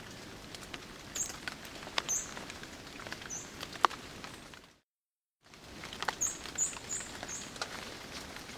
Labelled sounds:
Bronzy Inca (Coeligena coeligena)
- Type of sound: call
- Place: San Juanito, Meta, Colombia
- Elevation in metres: 2300
- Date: 2019-07-14 07:05